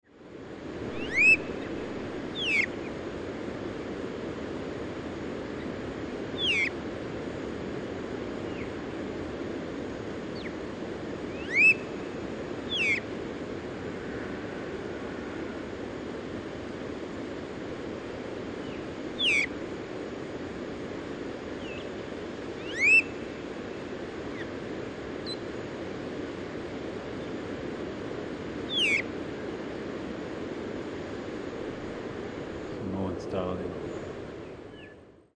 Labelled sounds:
Samoan Starling (Aplonis atrifusca)
- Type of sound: song
- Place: Upolu, Lalomanu, Western Samoa
- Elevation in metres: 1
- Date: 2012-07-15 15:18
- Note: Bird calling from top of coconut palm. Equipment used: Telinga pro7 Stereo Dat Mic, Sound Devices 702